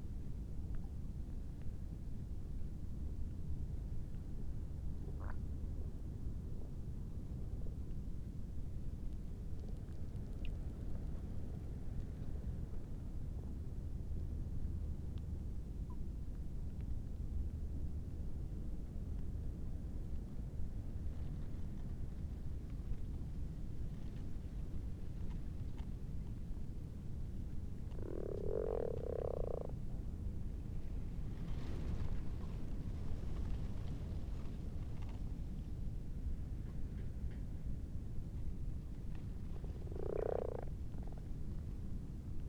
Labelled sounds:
Common Frog (Rana temporaria)
- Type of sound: advertisement call